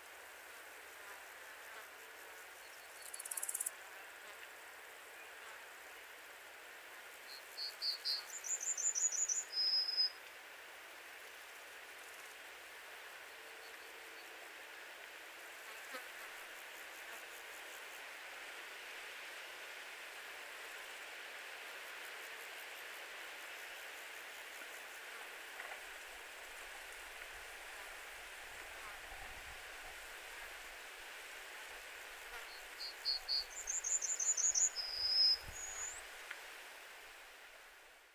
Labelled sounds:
Yellowhammer (Emberiza citrinella)
- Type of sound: song